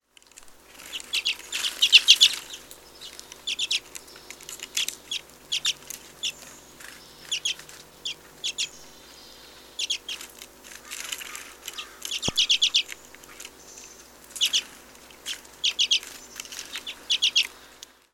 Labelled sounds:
Common Redpoll (Acanthis flammea)
- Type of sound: call
- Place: Kremmling, Grand, Colorado, United States
- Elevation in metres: 2200
- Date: 2013-01-15 15:30
- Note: Flock of 15-20 redpolls coming to a backyard bird feeder, all visually identified as Commons